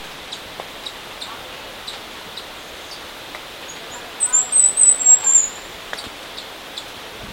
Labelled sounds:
Sunda Warbler (Phylloscopus grammiceps)
- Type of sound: call, song
- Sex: male
- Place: Gede Pangrango National Park, West Java Province, Java, Indonesia
- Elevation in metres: 1700
- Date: 2015-05-09 16:30